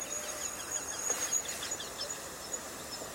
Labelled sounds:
Eurasian Hobby (Falco subbuteo)
- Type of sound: call
- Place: PN Ria Formosa--Quinta do Lago--Salinas, Portugal
- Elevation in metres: 0
- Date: 2022-08-26 07:44